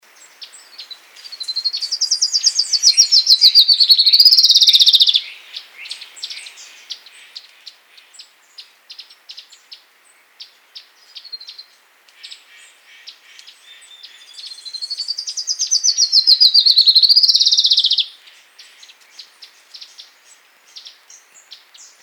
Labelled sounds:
Pale-legged Warbler (Myiothlypis signata)
- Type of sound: song
- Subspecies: signata
- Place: Manu road between Pillahuata and San Pedro, Cusco, Peru
- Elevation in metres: 2550
- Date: 2003-05-14 07:00